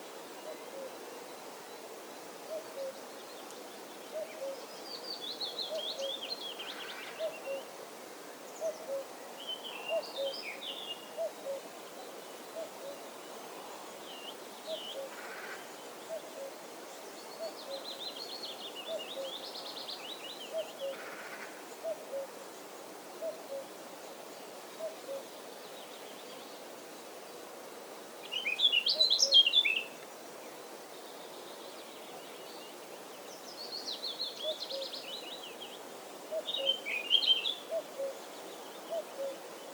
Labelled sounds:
Eurasian Blackcap (Sylvia atricapilla)